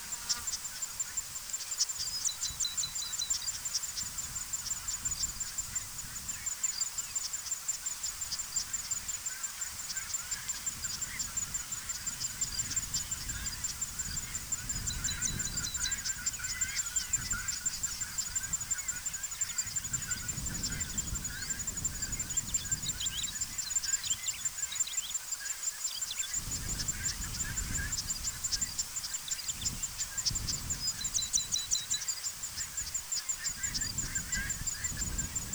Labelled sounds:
Grass Wren (Cistothorus platensis)
- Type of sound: song